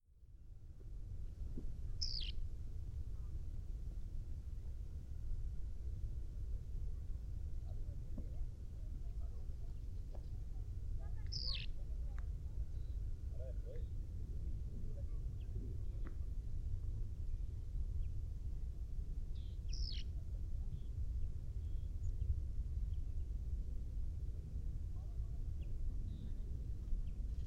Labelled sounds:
Corn Bunting (Emberiza calandra)
- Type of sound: call
- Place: El Garraf (near Sitges), Barcelona, Catalunya, Spain
- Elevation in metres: 340
- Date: 2019-12-29 10:00
- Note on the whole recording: Thrill call given from a bird perched on a wire